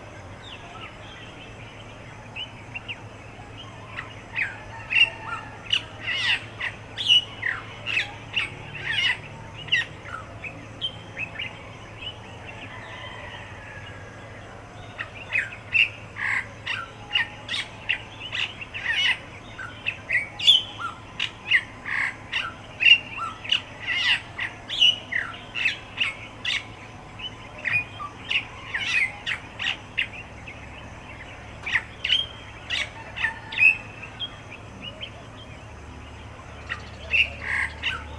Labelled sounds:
Greater Blue-eared Starling (Lamprotornis chalybaeus)
- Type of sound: song